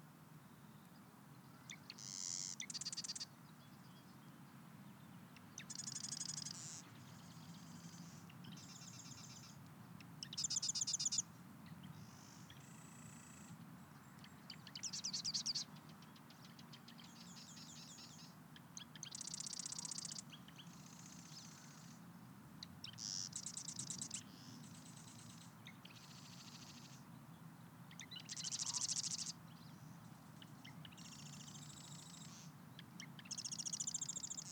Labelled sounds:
Marsh Wren (Cistothorus palustris)
- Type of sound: song